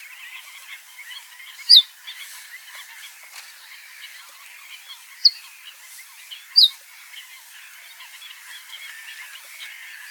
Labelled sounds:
Ortolan Bunting (Emberiza hortulana)
- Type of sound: flight call
- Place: Vauvert, Gard, Languedoc-Roussillon, France
- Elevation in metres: 0
- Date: 2017-03-28 05:30
- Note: Bird migrating at night